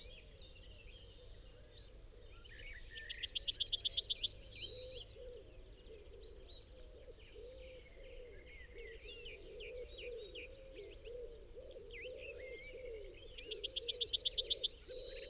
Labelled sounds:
Yellowhammer (Emberiza citrinella)
- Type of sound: song